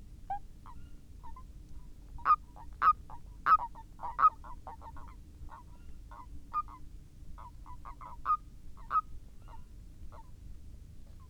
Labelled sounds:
Common Toad (Bufo bufo)
- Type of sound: advertisement call